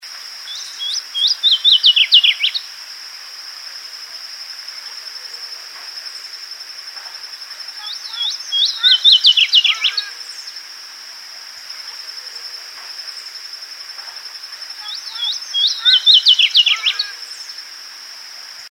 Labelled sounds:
Black-lored Yellowthroat (Geothlypis auricularis)
- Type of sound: song
- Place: Reserva Yunguilla, Azuay, Ecuador
- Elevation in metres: 1700
- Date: 2003-05-01 15:30